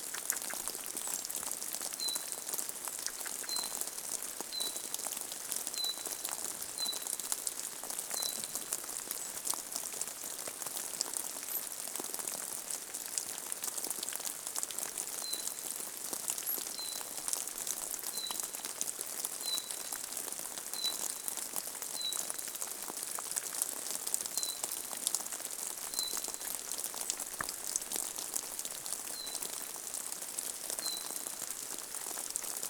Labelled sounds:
Common Chaffinch (Fringilla coelebs)
- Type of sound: call